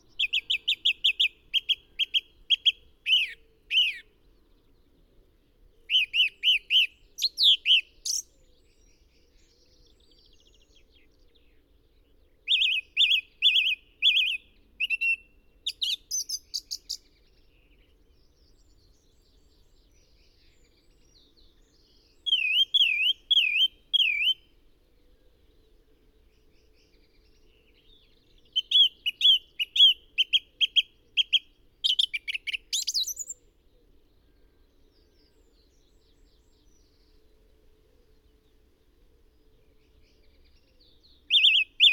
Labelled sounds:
Song Thrush (Turdus philomelos)
- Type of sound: song